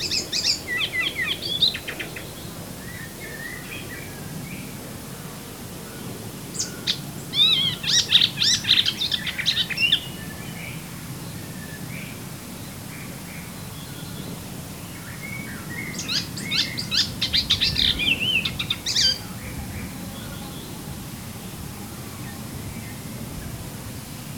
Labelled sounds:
Icterine Warbler (Hippolais icterina)
- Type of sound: song